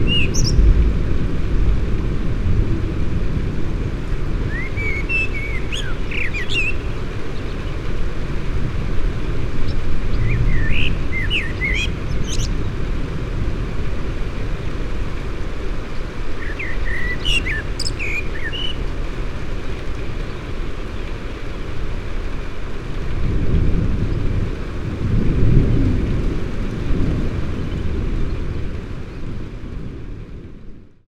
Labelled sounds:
Common Blackbird (Turdus merula)
- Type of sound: song